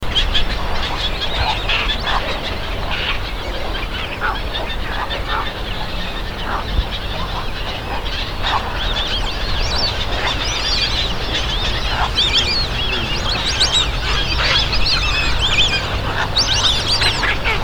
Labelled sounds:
Dimorphic Egret (Egretta dimorpha)
- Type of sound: call
- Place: Lac Tsarasaotra, Madagascar
- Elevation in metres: 1300
- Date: 2021-08-15 08:20